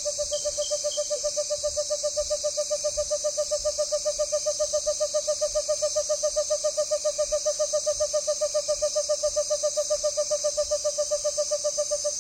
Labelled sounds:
Tawny-bellied Screech Owl (Megascops watsonii)